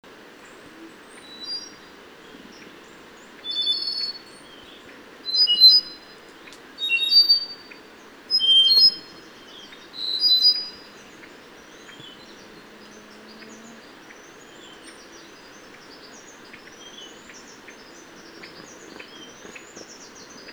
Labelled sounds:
Andean Solitaire (Myadestes ralloides)
- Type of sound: call
- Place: Cueva Blanca, PN Yanachaga-Chemillen, Pasco, Peru
- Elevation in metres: 1600
- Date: 2010-08-17 9:38